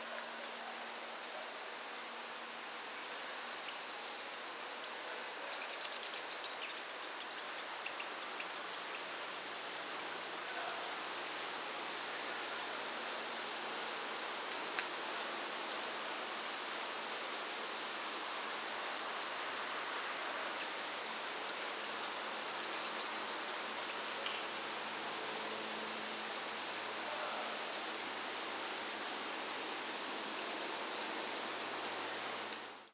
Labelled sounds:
Eurasian Nuthatch (Sitta europaea)
- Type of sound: call